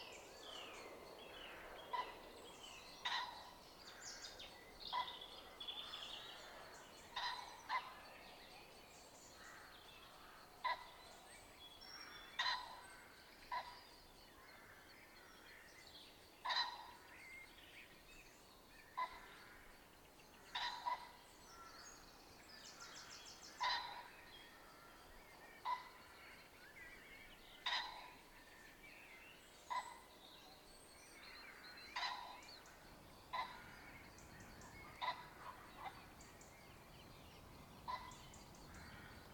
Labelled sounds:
Common Pheasant (Phasianus colchicus)
- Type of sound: call